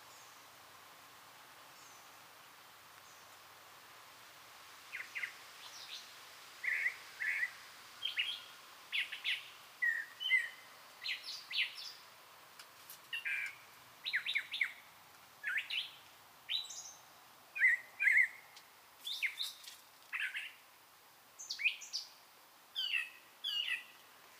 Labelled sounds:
Brown Thrasher (Toxostoma rufum)
- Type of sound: song